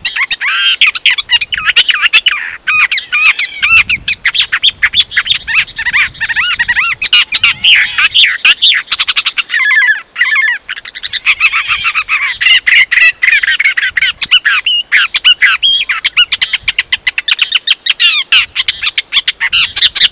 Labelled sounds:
Thick-billed Warbler (Arundinax aedon)
- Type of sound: song